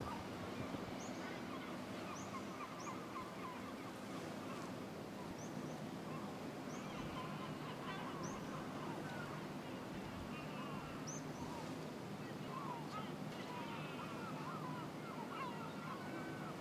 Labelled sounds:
European Rock Pipit (Anthus petrosus)
- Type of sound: flight call
- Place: Sagres, Faro, Portugal
- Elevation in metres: 0
- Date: 2022-12-01 07:30
- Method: in the hand